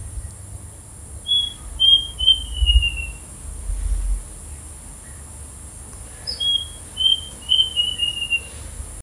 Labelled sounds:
Plaintive Cuckoo (Cacomantis merulinus)
- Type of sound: song
- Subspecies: threnodes
- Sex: male
- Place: Stapok area of Batu Kawa, Bahagian Kuching, Sarawak, Malaysia
- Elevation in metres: 20
- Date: 2018-10-31 08:22
- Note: Bird was most likely calling from dense undergrowth near a construction site by the road,since the recording took place at the same place, it may be probable that this bird was the same bird recorded in XC435906 and also XC437111. This type of call, in some field guide stated that this is a territorial call, hence within the same area, this bird may be owning a territory here